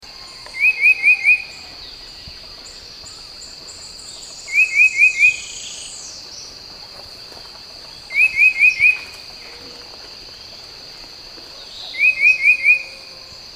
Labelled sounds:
Yellow-browed Shrike-Vireo (Vireolanius eximius)
- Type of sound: song
- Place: San Vicente, Colombia
- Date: 2010-04-19